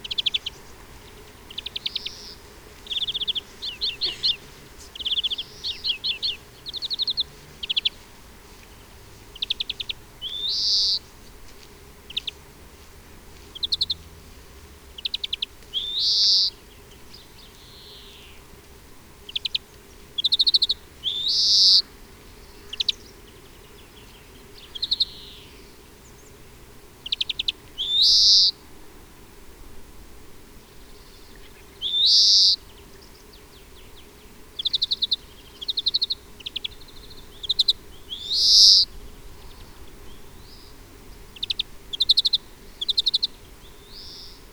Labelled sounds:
European Greenfinch (Chloris chloris)
- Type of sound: song